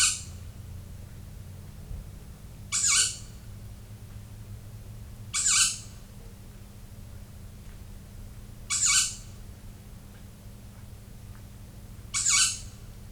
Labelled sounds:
Tawny Owl (Strix aluco)
- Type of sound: begging call